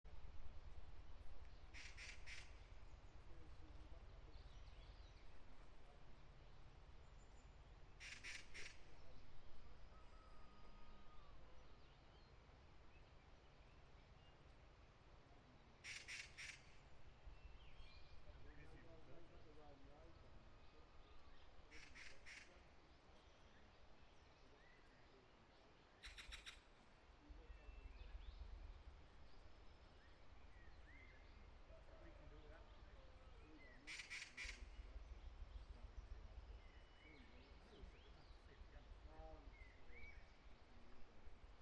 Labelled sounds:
Black-rumped Magpie (Pica bottanensis)
- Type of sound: call
- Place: Tang Jia He Nature Reserve, Sichuan. Near entrance, China
- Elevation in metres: 1300
- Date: 2016-05-30 17:30